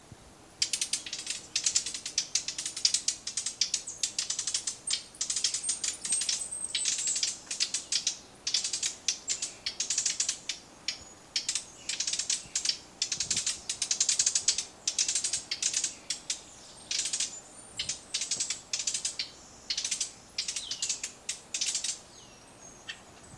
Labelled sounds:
Grey-breasted Wood Wren (Henicorhina leucophrys)
- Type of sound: call
- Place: Guaramacal NP, Trujillo, Venezuela
- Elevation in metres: 1600
- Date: 1992-10-11
- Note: ID certainty 100%. (Archiv. tape 3 side A track 32 seq. A)